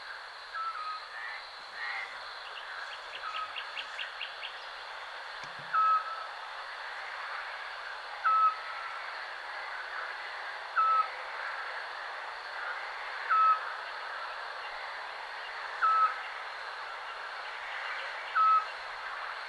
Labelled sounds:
Eurasian Scops Owl (Otus scops)
- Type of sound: song